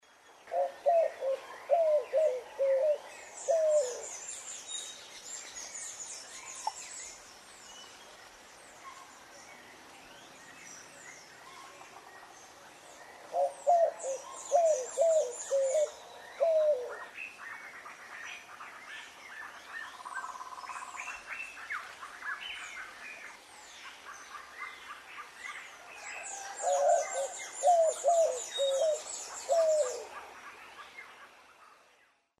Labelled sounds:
White-winged Dove (Zenaida asiatica)
- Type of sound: song
- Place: Nicaragua Managua, Nicaragua
- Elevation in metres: 0